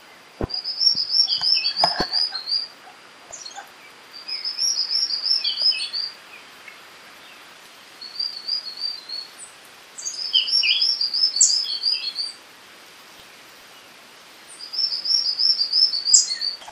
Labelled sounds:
White-bibbed Antbird (Myrmoderus loricatus)
- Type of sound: song
- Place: Resende, Rio de Janeiro, Brazil
- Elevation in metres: 800
- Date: 2021-09-23 11:19